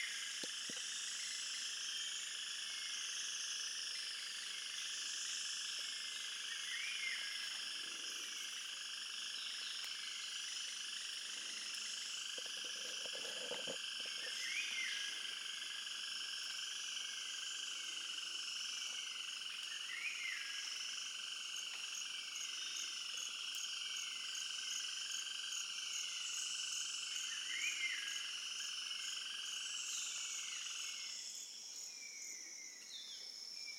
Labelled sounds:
Plain-brown Woodcreeper (Dendrocincla fuliginosa)
- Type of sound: supertrill
- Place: Cabo Frio, Amazonas, Brazil
- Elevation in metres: 140
- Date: 2018-06-29 07:18
- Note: beginning cut off